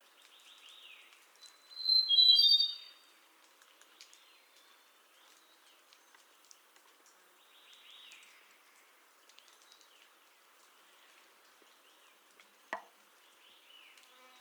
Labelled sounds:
White-tailed Robin (Myiomela leucura)
- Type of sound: song
- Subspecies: montium
- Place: Wushe, Ren’ai Township, Nantou County, Taiwan
- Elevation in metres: 1850
- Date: 2004-05-15 14:30
- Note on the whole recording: Evergreen broadleaf forest with moderate understorey. Normalised, 12dB HP filter at 1kHz